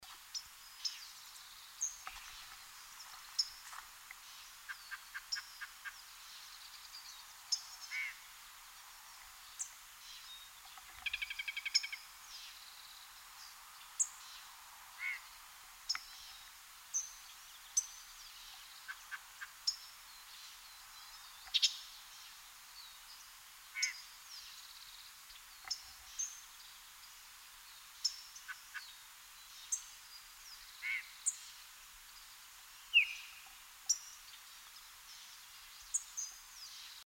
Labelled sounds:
Blue Grosbeak (Passerina caerulea)
- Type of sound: call
- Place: San Pedro River National Conservation Area (San Pedro House), Cochise County, Arizona, United States
- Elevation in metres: 1200
- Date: 2016-08-19 06:00